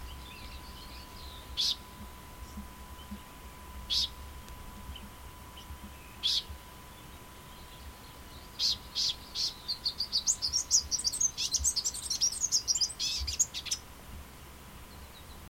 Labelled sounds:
Greater Double-collared Sunbird (Cinnyris afer)
- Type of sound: song
- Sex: male
- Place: Grahamstown, Western District, Eastern Cape, South Africa
- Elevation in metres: 500
- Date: 2015-04-19 09:30
- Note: A male sitting in a bush singing